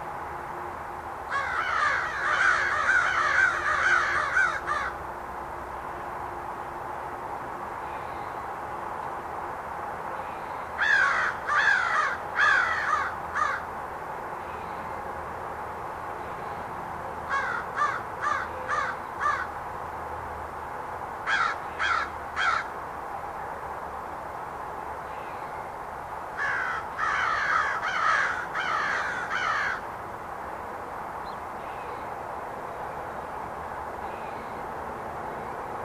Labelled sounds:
American Crow (Corvus brachyrhynchos)
- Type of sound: call